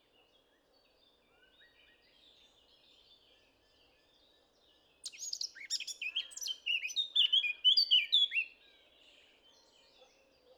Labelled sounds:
Eurasian Blackcap (Sylvia atricapilla)
- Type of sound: song